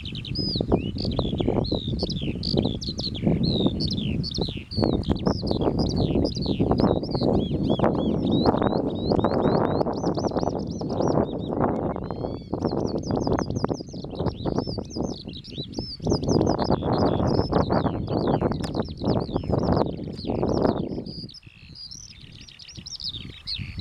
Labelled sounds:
Eurasian Skylark (Alauda arvensis)